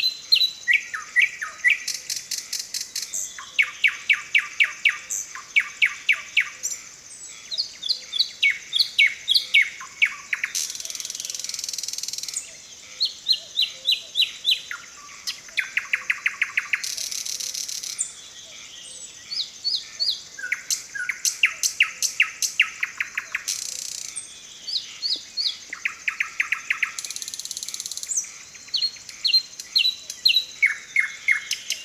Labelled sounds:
Thrush Nightingale (Luscinia luscinia)
- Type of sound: song